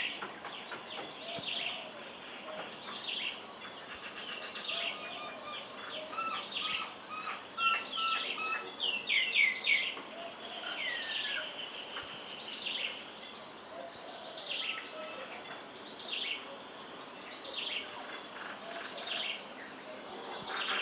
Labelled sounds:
Common Myna (Acridotheres tristis)
- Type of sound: song